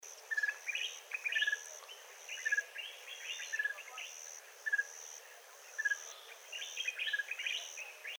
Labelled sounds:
Yellow-fronted Tinkerbird (Pogoniulus chrysoconus)
- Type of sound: song
- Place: Coagri, Quinhámel, Biombo, Guinea-Bissau
- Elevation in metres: 10
- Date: 2019-03-10 07:00
- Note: Sound captured in another bird recording. Editing: High-pass filter, some amplification. Equipment: Olympus WS-822 digital recorder with internal microphone